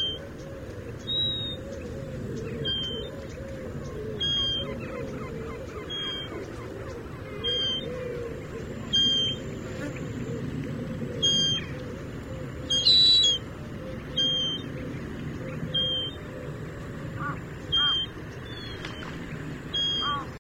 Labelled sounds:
Yellow-legged Gull (Larus michahellis)
- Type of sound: call